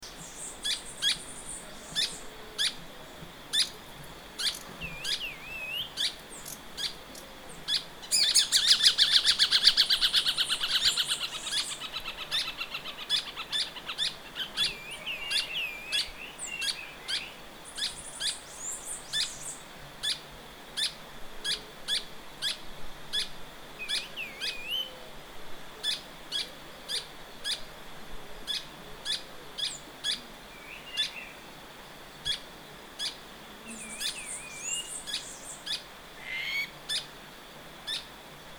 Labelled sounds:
Rusty-backed Spinetail (Cranioleuca vulpina)
- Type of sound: song
- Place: Brotas, São Paulo, Brazil
- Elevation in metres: 550
- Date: 2020-07-09 08:30